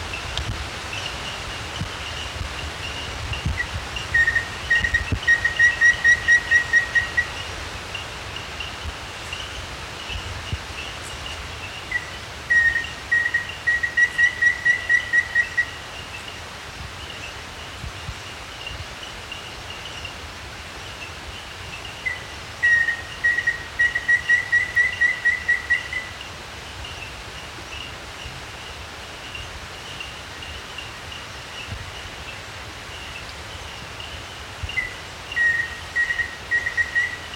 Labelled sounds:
Chestnut-naped Antpitta (Grallaria nuchalis)
- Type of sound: song